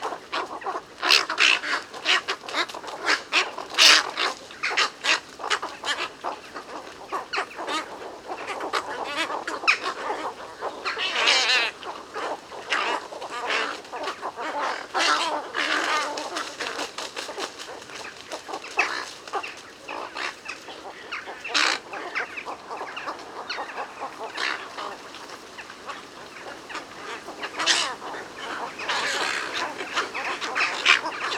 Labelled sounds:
Western Cattle Egret (Bubulcus ibis)